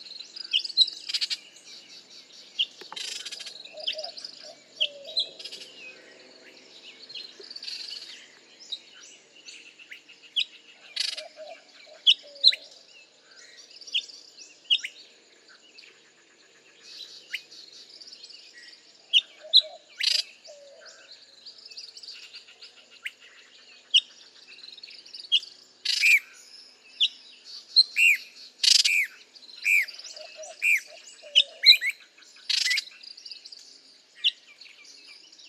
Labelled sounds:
Streak-backed Oriole (Icterus pustulatus)
- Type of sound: dawn song